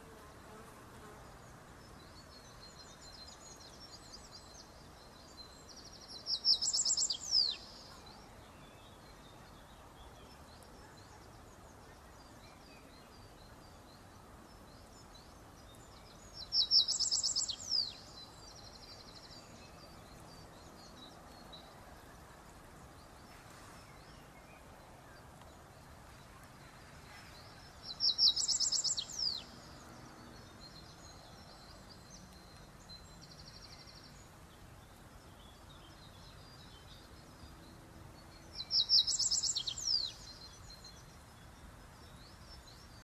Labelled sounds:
Common Reed Bunting (Emberiza schoeniclus)
- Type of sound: song